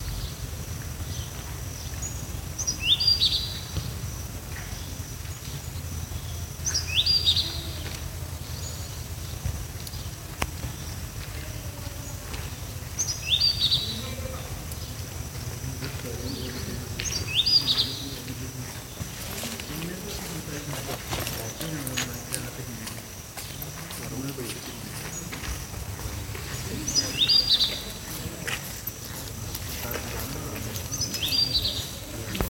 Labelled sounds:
Indian Black-lored Tit (Machlolophus aplonotus)
- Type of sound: song
- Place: Vythiry (near Pookode), Wayanad, Kerala, India
- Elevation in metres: 850
- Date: 2019-08-31 17:00
- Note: A bird was singing from amidst coconut fronds. The bird was seen frequently flying up a huge glass (mirror), interact for a while with the reflection, and then fly up to the tree and sing. Recorded using Yu Yureka2/RecForge II/Ocenaudio